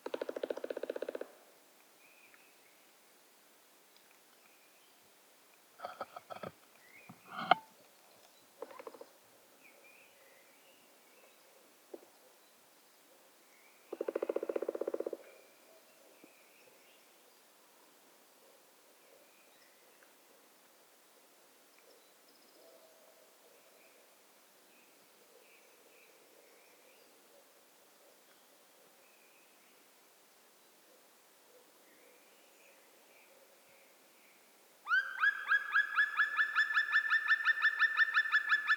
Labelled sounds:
Black Woodpecker (Dryocopus martius)